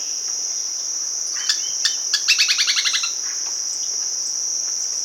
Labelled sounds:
Black-and-white Tody-Flycatcher (Poecilotriccus capitalis)
- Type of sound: call, song
- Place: Reserva Natural La Isla Escondida, Orito, Putumayo, Colombia
- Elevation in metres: 850
- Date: 2018-12-27 07:00